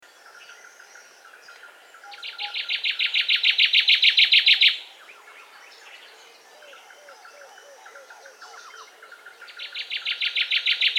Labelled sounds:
Evergreen Forest Warbler (Bradypterus lopezi)
- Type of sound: song
- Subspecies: usambarae
- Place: Kilosa, Morogoro Region, Tanzania
- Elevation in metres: 1900
- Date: 2017-10-14 14:47